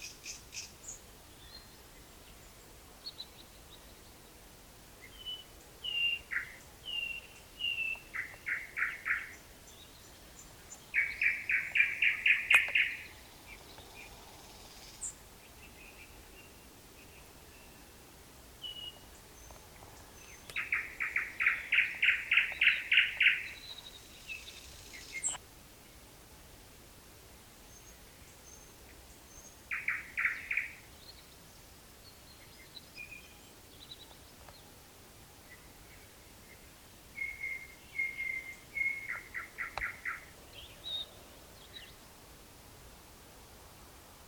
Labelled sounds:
Thrush Nightingale (Luscinia luscinia)
- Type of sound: song